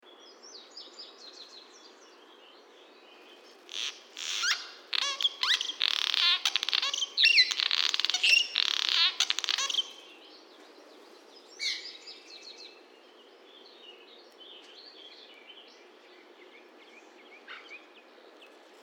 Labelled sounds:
American Cliff Swallow (Petrochelidon pyrrhonota)
- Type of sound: call, song
- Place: Robinsonville, Tunica County, Mississippi, United States
- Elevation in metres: 70
- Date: 2016-05-17 10:30
- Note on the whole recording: many nesting under an underpass. The male was sitting adjacent to a bird constructing a nest and was singing quietly to it